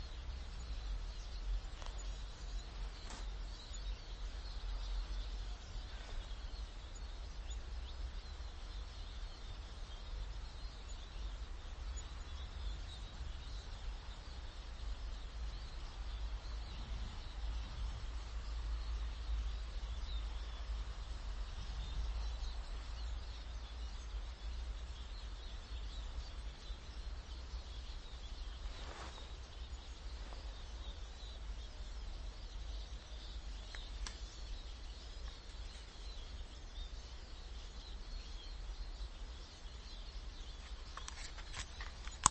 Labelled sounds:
Eurasian Siskin (Spinus spinus)
- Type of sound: call, song
- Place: Gmina Kęty (near Kęty), Powiat oświęcimski, Małopolskie, Poland
- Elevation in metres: 280
- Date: 2021-02-10 12:53